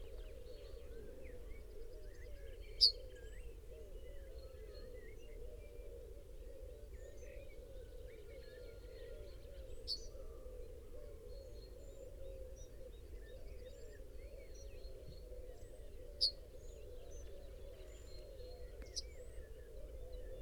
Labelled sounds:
Yellowhammer (Emberiza citrinella)
- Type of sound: call
- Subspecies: citrinella
- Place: Ryedale District, (near Helperthorpe), North Yorkshire, England, United Kingdom
- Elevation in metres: 80
- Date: 2019-03-28 05:35